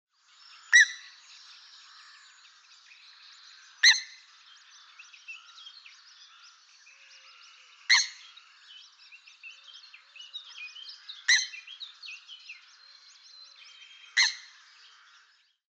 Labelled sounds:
Eurasian Coot (Fulica atra)
- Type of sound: call
- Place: Villars-les-Dombes, Ain, Rhône-Alpes, France
- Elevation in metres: 280
- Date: 2011-05-21